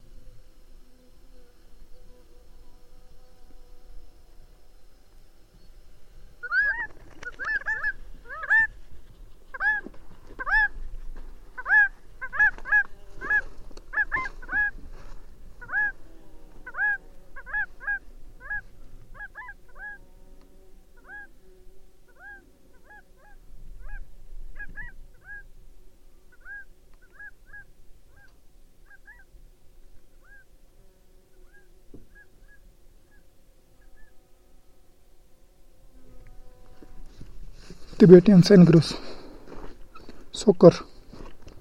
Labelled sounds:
Tibetan Sandgrouse (Syrrhaptes tibetanus)
- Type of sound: call, flight call
- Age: adult
- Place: Thukje, India
- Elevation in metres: 4600
- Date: 2023-08-13 13:30